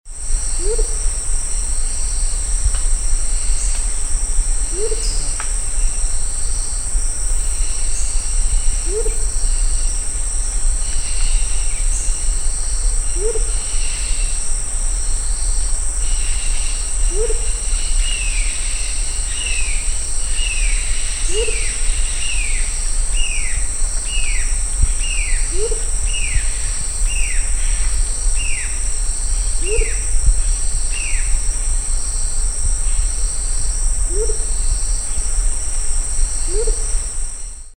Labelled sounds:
Amazonian Motmot (Momotus momota)
- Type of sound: Song?
- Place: ARCC, Madre de Dios, Peru
- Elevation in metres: 150
- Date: 2009-07-28 15:00